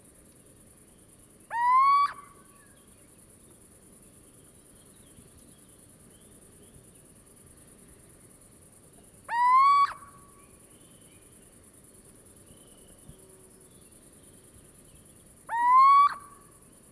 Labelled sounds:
Little Owl (Athene noctua)
- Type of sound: song
- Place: Chassey, Côte-d'Or, Bourgogne-Franche-Comté, France
- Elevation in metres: 320
- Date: 2022-06-16 21:00